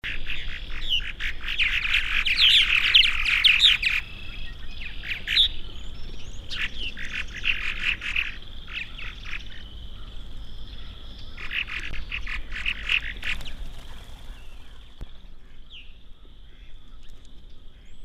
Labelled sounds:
Purple Martin (Progne subis)
- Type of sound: call, song
- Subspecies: subis
- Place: Humboldt, SK, Canada
- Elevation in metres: 550
- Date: 2014-05-22 08:00
- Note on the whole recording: Vocalizations from ~15 birds around nest sites